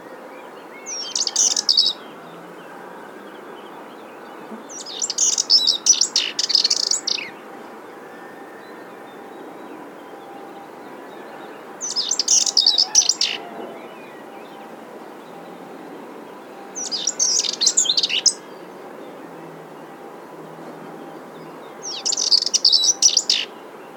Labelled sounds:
Moltoni's Warbler (Curruca subalpina)
- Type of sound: song